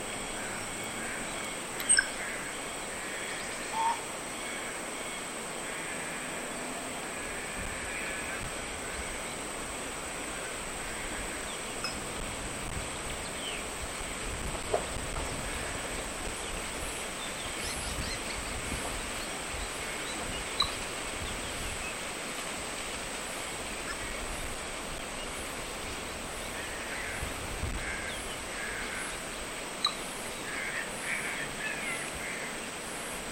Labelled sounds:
White-necked Myna (Streptocitta albicollis)
- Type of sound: call
- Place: Tapakolintang, Sulawesi (near Kotamobagu/Dumoge Bone), Indonesia
- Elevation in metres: 600
- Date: 2015-10-20 09:30
- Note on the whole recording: very soft calls from a perched bird